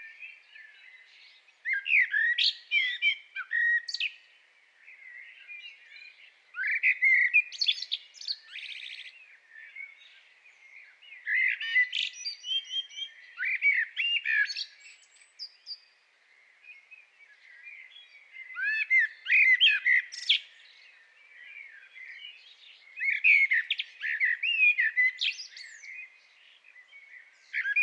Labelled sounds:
Common Blackbird (Turdus merula)
- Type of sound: song